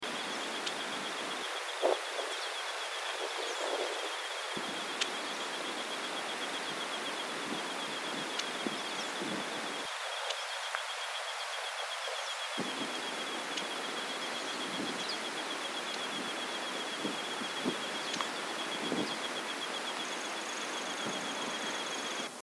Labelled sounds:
Lesser Grass Finch (Emberizoides ypiranganus)
- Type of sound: call
- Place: Corrientes; road to Carlos Pellegrini, first 10 km, Argentina
- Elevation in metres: 60
- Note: Previously published on AVoCet as AV8010. Certainty: less than 100%. ID determined by: not specifically indicated; recordist normally sees birds recorded and indicates if any question; narration states Lesser Grass-finch. GPS: estimate from Google Earth